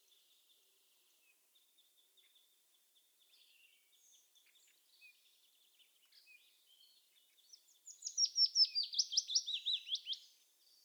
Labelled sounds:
Willow Warbler (Phylloscopus trochilus)
- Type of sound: song